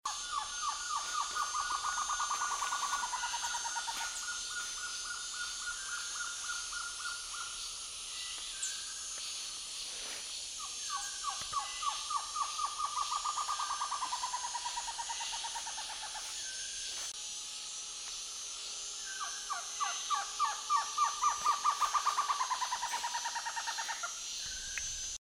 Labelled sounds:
Baird's Trogon (Trogon bairdii)
- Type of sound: song
- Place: El Chorogo, Puerto Armuelles, Chiriquí, Panama
- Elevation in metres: 500
- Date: 2011-03-05